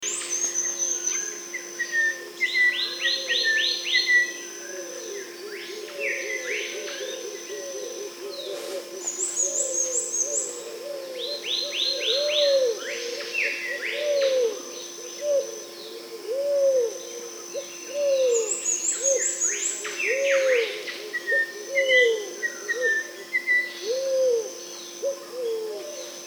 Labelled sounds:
Cinnamon-tailed Fantail (Rhipidura fuscorufa)
- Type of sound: song
- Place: Tanimbar Islands: Site 1 Yamdena, Maluku, Indonesia
- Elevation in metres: 60
- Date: 2013-10-30 08:00
- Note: [Note the very different song on Tanimbar as compared to on Babar, suggesting a different species?]